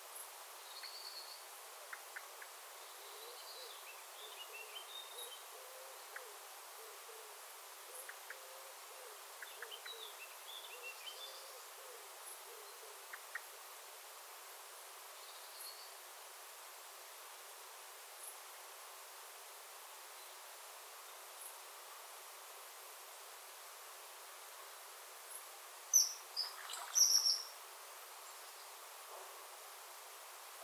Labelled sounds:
Common Kingfisher (Alcedo atthis)
- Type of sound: call, flight call
- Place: Bobingen / Schwettinger -in Bayern, Germany
- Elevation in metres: 516
- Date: 2018-07-11